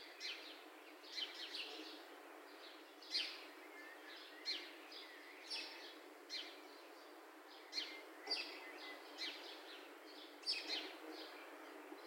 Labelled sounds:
House Sparrow (Passer domesticus)